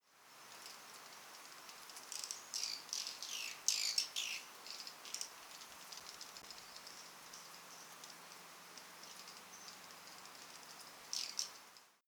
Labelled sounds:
Mascarene Swiftlet (Aerodramus francicus)
- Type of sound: call
- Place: Bébour, Saint-Benoît, France
- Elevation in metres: 1300
- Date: 2017-10-09 09:30